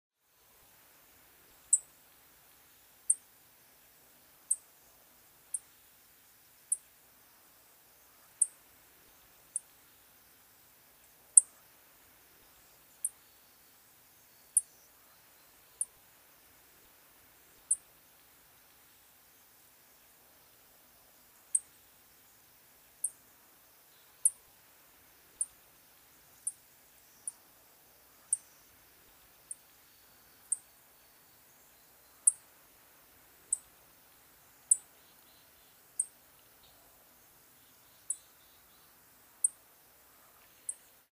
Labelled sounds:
Orange-crowned Warbler (Leiothlypis celata)
- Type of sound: call
- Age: adult
- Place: Bird and Butterfly Garden, Tijuana River Valley Regional Park, San Diego Co, California, United States
- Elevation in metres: 10
- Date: 2020-05-22 06:50
- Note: moving low through brush